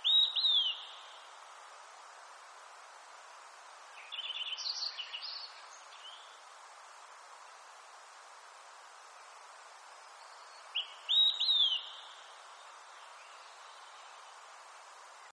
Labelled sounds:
Olive-sided Flycatcher (Contopus cooperi)
- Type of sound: song